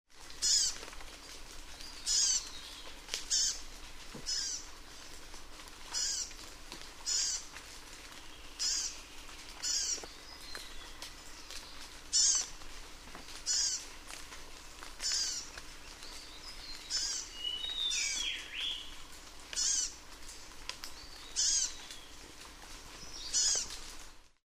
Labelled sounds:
Red-legged Honeycreeper (Cyanerpes cyaneus)
- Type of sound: call
- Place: PN Tikal, Petén, Guatemala
- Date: 2024-02-19 07:00